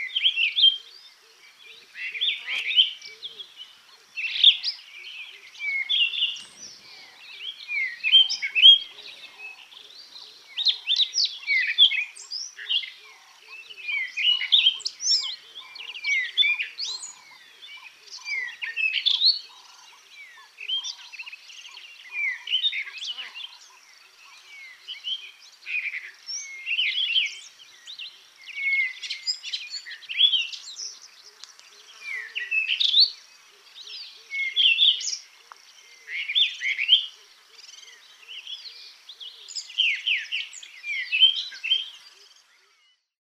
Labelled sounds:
Cape Robin-Chat (Cossypha caffra)
- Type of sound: song